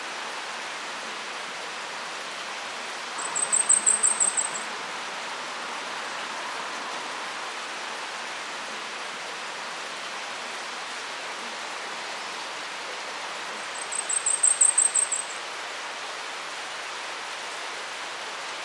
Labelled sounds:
Blackpoll Warbler (Setophaga striata)
- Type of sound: song
- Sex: male
- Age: adult
- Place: Mt. Washington Auto Rd, Coos Co., New Hampshire, United States
- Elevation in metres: 1100
- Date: 2017-06-10 17:42
- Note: spruce fir forest